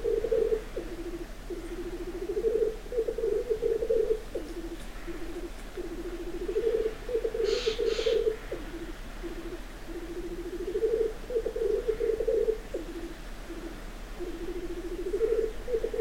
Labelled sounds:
Black Grouse (Lyrurus tetrix)